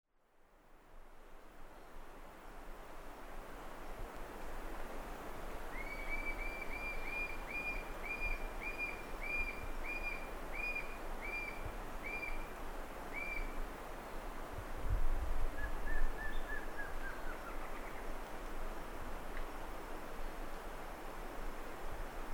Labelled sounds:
Coppery-chested Jacamar (Galbula pastazae)
- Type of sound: song
- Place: Reserva Forestal Protectora Cuenca Alta Río Mocoa- Campucana Mocoa, Putumayo, Colombia
- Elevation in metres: 1300
- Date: 2016-07-18 09:30